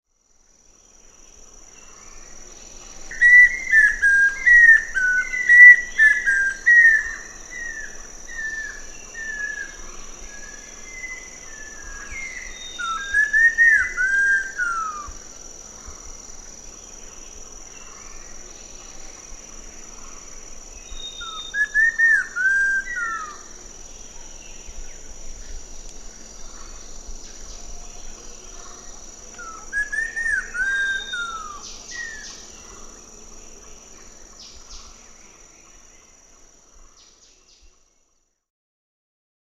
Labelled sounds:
Black-throated Wren-Babbler (Turdinus atrigularis)
- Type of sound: call
- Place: Danum Valley, Sabah, Borneo, Malaysia
- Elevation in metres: 300